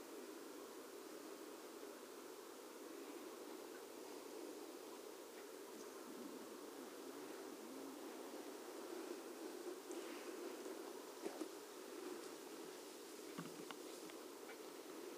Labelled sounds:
Tawny Owl (Strix aluco)
- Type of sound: call